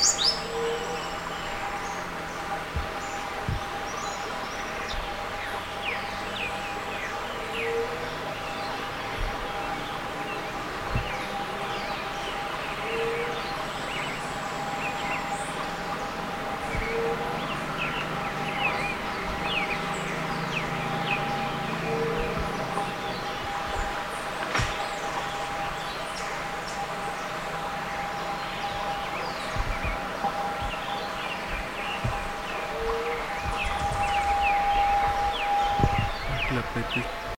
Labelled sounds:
Dusky-headed Brushfinch (Atlapetes fuscoolivaceus)
- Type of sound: song